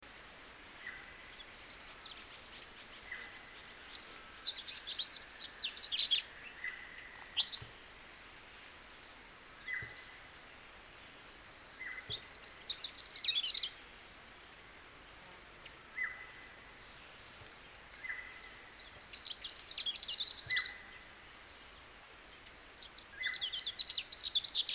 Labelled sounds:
Eastern Miombo Sunbird (Cinnyris manoensis)
- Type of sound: song
- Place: Dzalanyama Forest Reserve, Lilongwe, Central Region, Malawi
- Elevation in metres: 1200
- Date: 2023-09-24